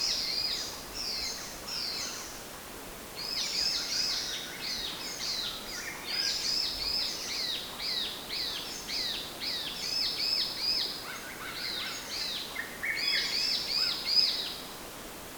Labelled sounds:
Red-capped Forest Warbler (Artisornis metopias)
- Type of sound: call
- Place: Dibililo camp, Mafwemiro forest, Mpwapwa, Dodoma Region, Tanzania
- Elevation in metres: 1972
- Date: 2019-06-08 17:45